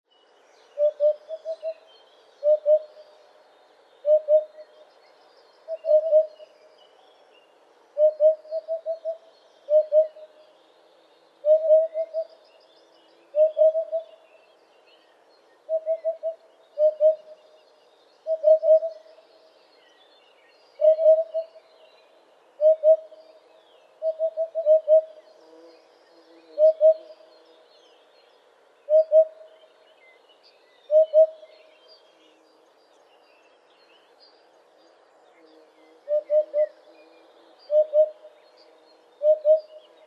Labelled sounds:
Eurasian Hoopoe (Upupa epops)
- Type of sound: flight call, song
- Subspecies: epops
- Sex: male
- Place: Gmina Leszno (near Leszno), warszawski zachodni, mazowieckie, Poland
- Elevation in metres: 90
- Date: 2016-04-12 10:00
- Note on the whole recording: Two males, and third present